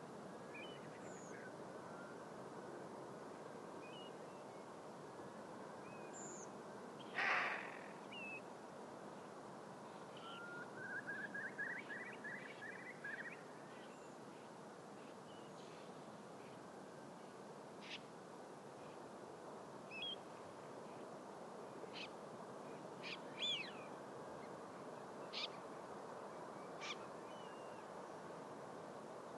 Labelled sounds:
Eurasian Wigeon (Mareca penelope)
- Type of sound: call